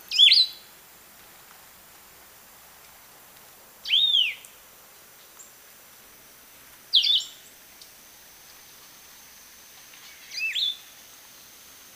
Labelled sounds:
Blue-headed Vireo (Vireo solitarius)